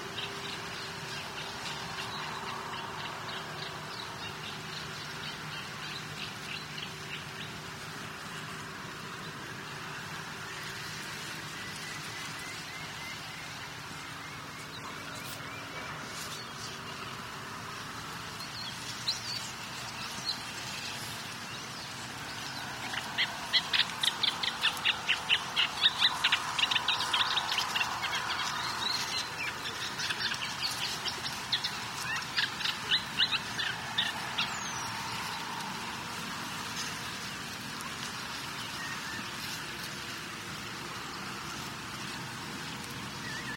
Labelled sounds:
Moustached Warbler (Acrocephalus melanopogon)
- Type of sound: song